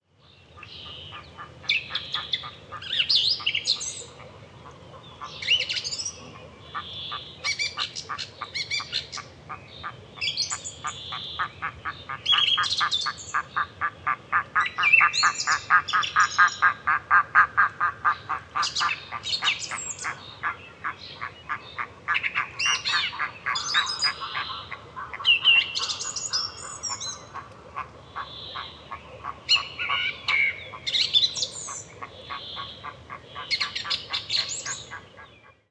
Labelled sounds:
Red-throated Loon (Gavia stellata)
- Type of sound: flight call
- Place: Kylören, Västerbottens län, Sweden
- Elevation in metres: 0
- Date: 2022-05-09 05:00